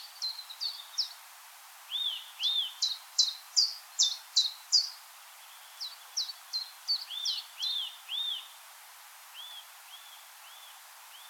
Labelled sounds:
Marsh Tit (Poecile palustris)